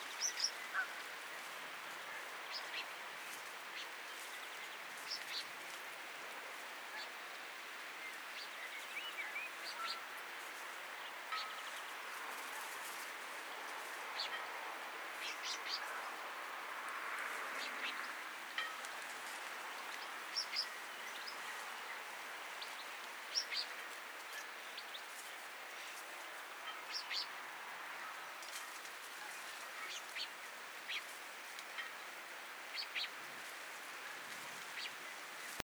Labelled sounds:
Common Blackbird (Turdus merula)
- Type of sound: begging call